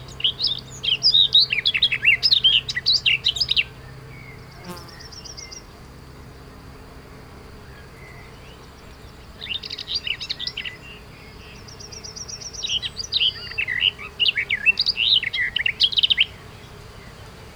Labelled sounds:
Garden Warbler (Sylvia borin)